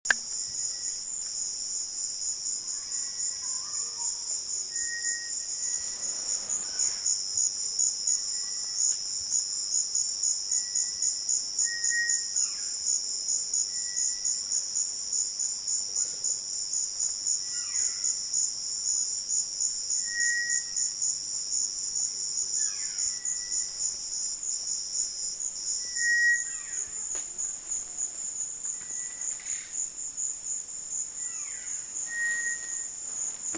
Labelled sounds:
Cinereous Tinamou (Crypturellus cinereus)
- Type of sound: song
- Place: Sendero a la Vereda El Caraño - Piamonte, Cauca, Colombia
- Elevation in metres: 260
- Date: 2021-08-23 07:00